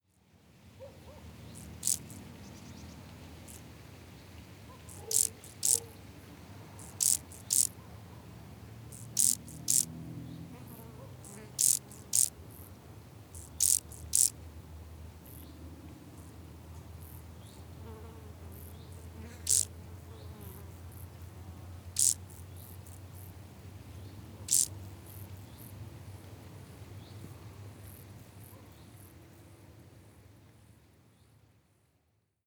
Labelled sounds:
Field Grasshopper (Chorthippus brunneus)
- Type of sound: calling song, rivalry song, song
- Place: Naturpark Stromberg-Heuchelberg, Baden-Württemberg, Germany
- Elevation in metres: 360
- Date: 2019-09-15 18:12
- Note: Naturschutzgebiet "Schützinger Spiegel". Double verses maybe uttered by two individuals (rivalry song)? High-pass filter 75 Hz 48 dB, Volume + 10 db